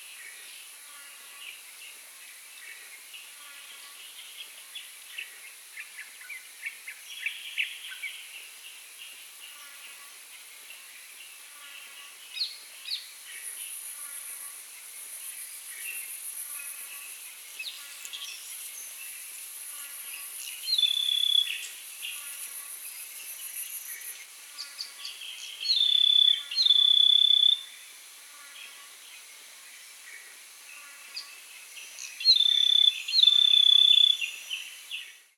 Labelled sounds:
Chestnut-throated Apalis (Apalis porphyrolaema)
- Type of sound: song